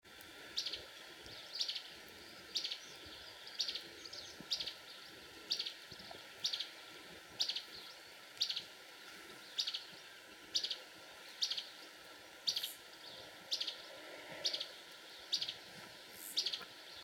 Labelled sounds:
White-throated Tyrannulet (Mecocerculus leucophrys)
- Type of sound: begging call
- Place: Bogotá, Cerros orientales, Pico Águila, Senderos NE a SE de Monserrate, Colombia
- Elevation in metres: 2750
- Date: 2020-06-28 05:44